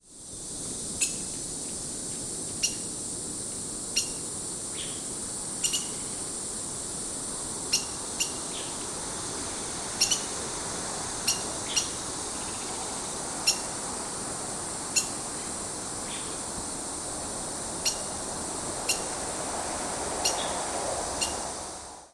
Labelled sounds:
Blue-black Grosbeak (Cyanoloxia cyanoides)
- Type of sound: call
- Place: Hacienda Baru, Dominical, Costa Rica
- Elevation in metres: 10
- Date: 2015-07-30 10:00
- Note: Female 5m from trail at head height, seen shredding a leaf on low shrubs in secondary forest. Calling almost continually for several minutes